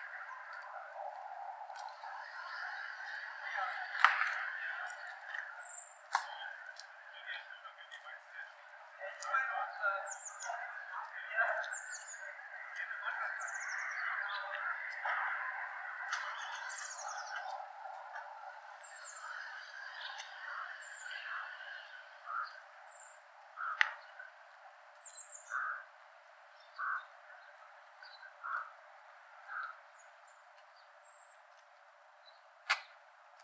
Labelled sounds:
Common Blackbird (Turdus merula)